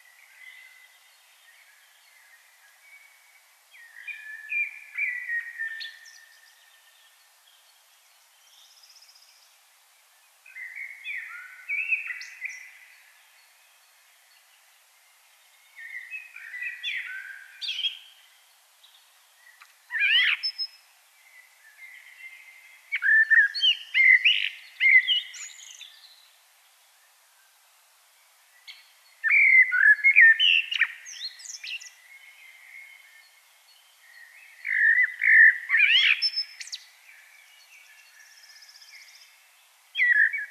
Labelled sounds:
Common Blackbird (Turdus merula)
- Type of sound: song